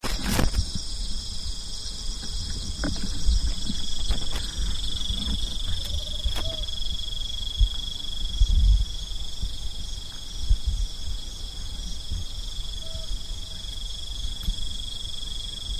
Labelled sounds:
Tropical Screech Owl (Megascops choliba)
- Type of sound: song
- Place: Puerto Lopez, Rio Humea (meta), Colombia
- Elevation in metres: 100
- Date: 2010-10-12 18:52